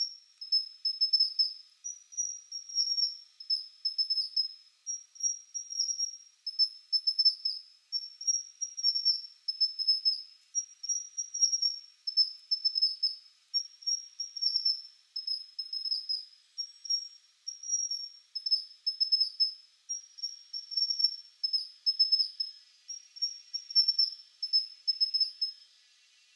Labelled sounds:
Spotted Elachura (Elachura formosa)
- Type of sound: song
- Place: Emei Feng summit, China
- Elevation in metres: 1500
- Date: 2022-08-07 15:35